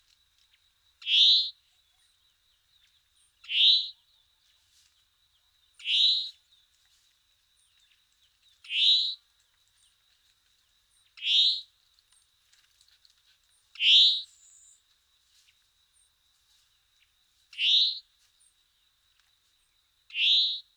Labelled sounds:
Spotted Towhee (Pipilo maculatus)
- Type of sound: call
- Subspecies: oaxacae
- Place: San Agustín Etla, Oaxaca, Mexico
- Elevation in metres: 1800
- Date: 2020-08-13 09:30
- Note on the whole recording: wildtronics mono amplified Tascam Dr05 Audacity normalized - 10db aufilter for noise in low frecuency Open oak forest